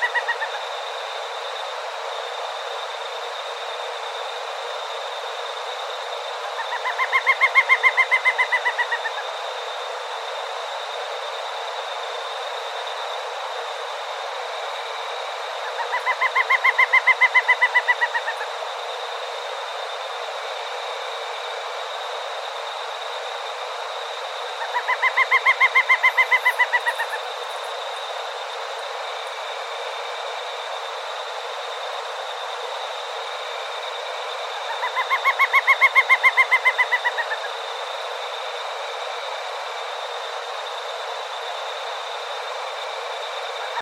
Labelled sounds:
Koepcke's Screech Owl (Megascops koepckeae)
- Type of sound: song